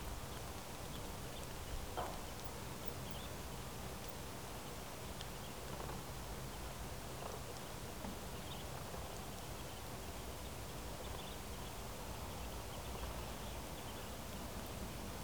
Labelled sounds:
Curlew Sandpiper (Calidris ferruginea)
- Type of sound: nocturnal flight call
- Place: Lasseubetat, Pyrénées-Atlantiques, Nouvelle-Aquitaine, France
- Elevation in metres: 300
- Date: 2021-08-13 03:00
- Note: with other shorebirds